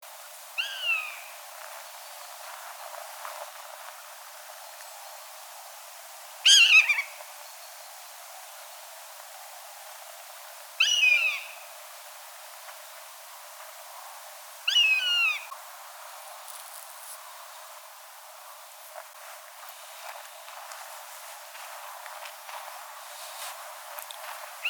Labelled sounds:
Common Buzzard (Buteo buteo)
- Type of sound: flight call
- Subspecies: vulpinus
- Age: juvenile
- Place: Novokhopyorsky District, Voronezhskaya oblast, Russian Federation
- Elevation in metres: 80
- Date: 2014-08-26 06:30